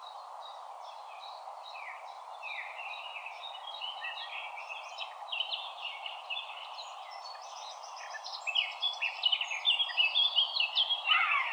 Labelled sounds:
Eurasian Blackcap (Sylvia atricapilla)
- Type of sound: song